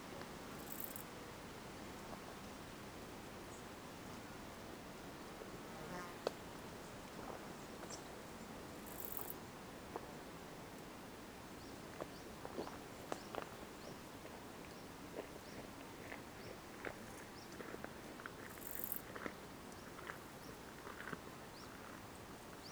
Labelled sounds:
Apennine Saddle Bush-cricket (Ephippiger perforatus)
- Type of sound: calling song